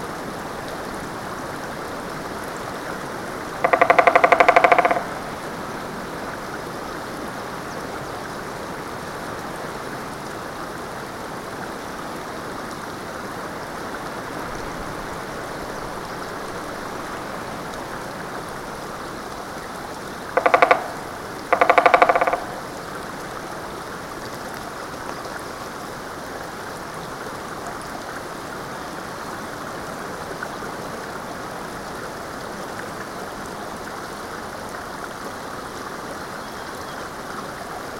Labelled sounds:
Eurasian Three-toed Woodpecker (Picoides tridactylus)
- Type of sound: drumming